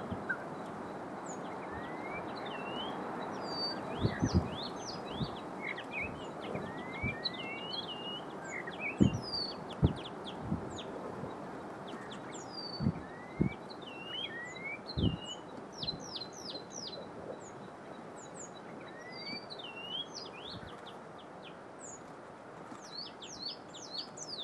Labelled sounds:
Golden-breasted Bunting (Emberiza flaviventris)
- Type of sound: song